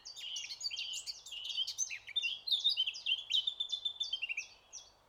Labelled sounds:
Eurasian Blackcap (Sylvia atricapilla)
- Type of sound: song
- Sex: male
- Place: Bernissart, Hainaut, Wallonie, Belgium
- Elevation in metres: 30
- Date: 2020-05-29 10:00
- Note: End of the song with trill. HP Filter 1000Hz, -6dB, EM172 + ZOOM H5 (Sound Trap)